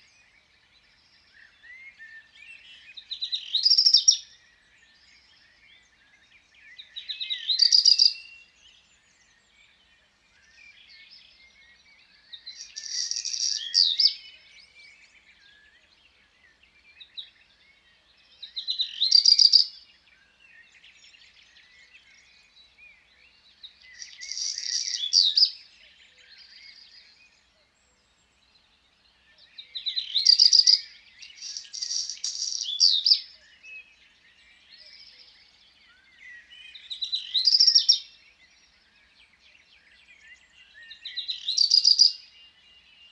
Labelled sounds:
Black Redstart (Phoenicurus ochruros)
- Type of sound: song